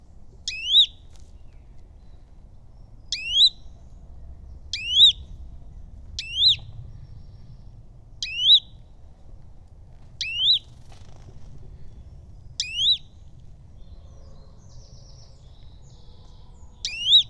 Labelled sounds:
Western Bonelli's Warbler (Phylloscopus bonelli)
- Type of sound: call
- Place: Puerto de las Palomas, sierra de Grazalema, Cádiz, Andalucía, Spain
- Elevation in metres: 1200
- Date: 2019-04-19 15:30